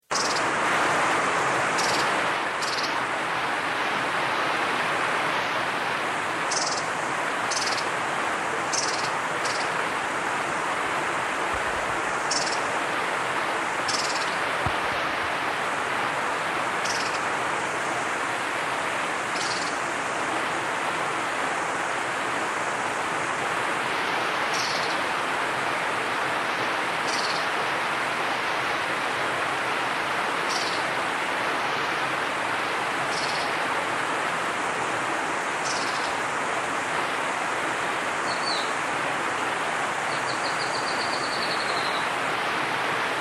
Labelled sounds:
Brownish-headed Antbird (Myrmelastes brunneiceps)
- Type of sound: alarm call, song
- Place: Serranía Tequeje, La Paz, Bolivia
- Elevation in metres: 350
- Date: 2000-03-31 8:34
- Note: Second part after playback At 500 m, near a fast-flowing stream